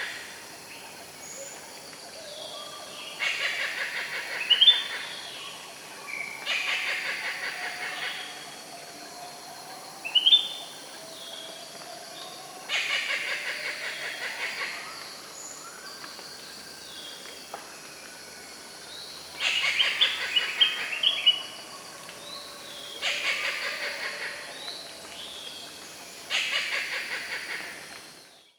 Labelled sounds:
Stork-billed Kingfisher (Pelargopsis capensis)
- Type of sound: call